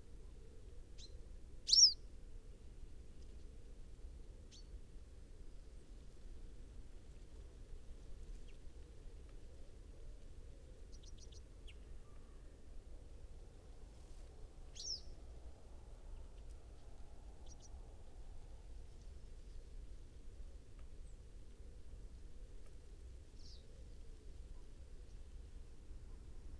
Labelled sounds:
Western Yellow Wagtail (Motacilla flava)